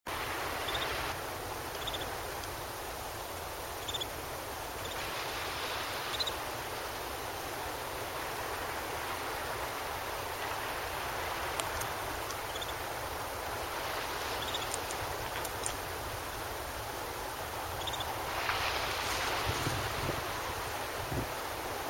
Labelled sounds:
Snow Bunting (Plectrophenax nivalis)
- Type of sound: call
- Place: La Teste-de-Buch, Gironde, Aquitaine, France
- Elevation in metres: 40